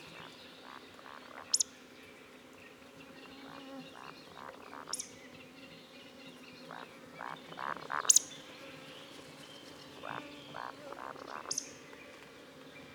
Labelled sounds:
Eurasian Woodcock (Scolopax rusticola)
- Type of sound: song
- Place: Valles pagasts, Latvia
- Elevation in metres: 50
- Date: 2006-06-17 22:55